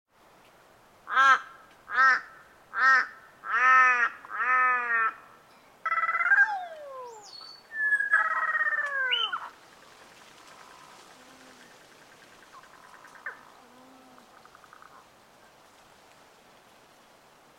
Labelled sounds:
Torresian Crow (Corvus orru)
- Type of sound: call
- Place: Broome Bird Observatory, Western Australia, Australia
- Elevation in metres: 20
- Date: 2018-06-23 06:48
- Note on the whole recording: Adult. Calling from top of communication tower to another more distant Torresian Crow. Recording amplified 8 dB, and some longer silent intervals were shortened